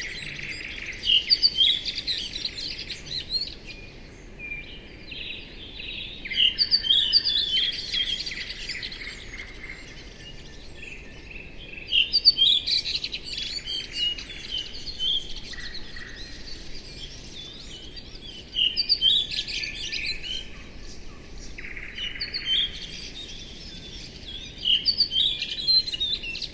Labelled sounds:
Redwing (Turdus iliacus)
- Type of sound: song